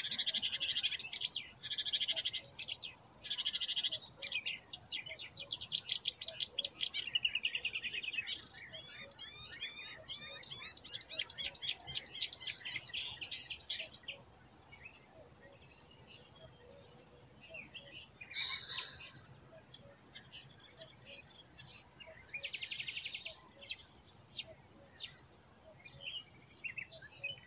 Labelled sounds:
Marsh Warbler (Acrocephalus palustris)
- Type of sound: song